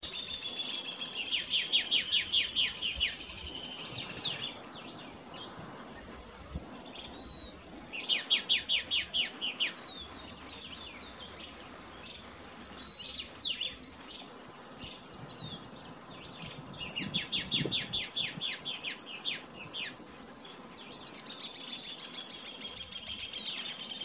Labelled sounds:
Fuscous Flycatcher (Cnemotriccus fuscatus)
- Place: Rincón de los Ciervos, Departamento de Artigas, Uruguay
- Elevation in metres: 60
- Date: 2021-10-06 11:00